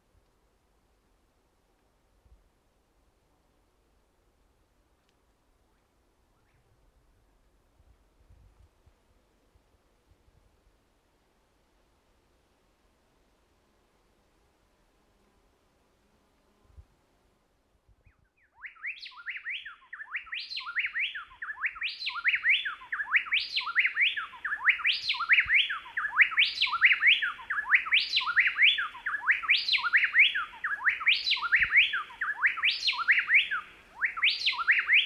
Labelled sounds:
Plain-tailed Wren (Pheugopedius euophrys)